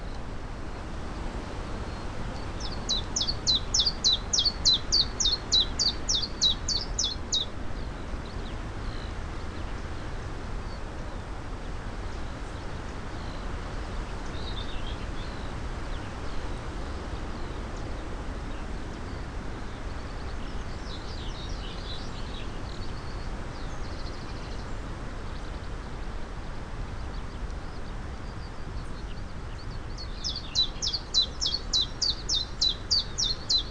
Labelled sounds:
Common Chiffchaff (Phylloscopus collybita)